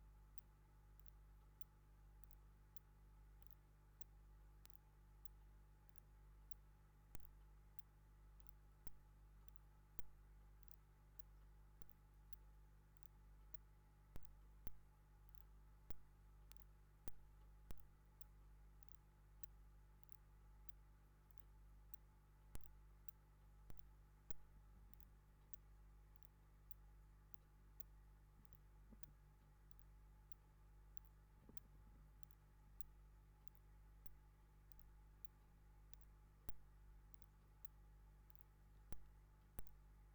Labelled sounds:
Brunner's Plump Bush-cricket (Isophya brunneri)
- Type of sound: calling song